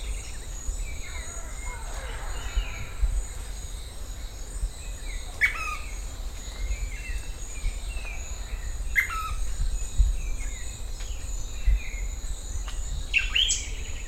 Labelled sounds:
Riverside Wren (Cantorchilus semibadius)
- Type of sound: song